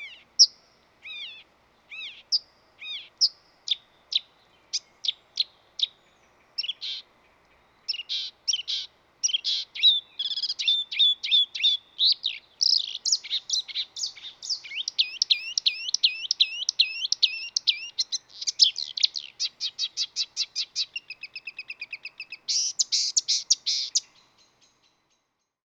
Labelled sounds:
Marsh Warbler (Acrocephalus palustris)
- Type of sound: song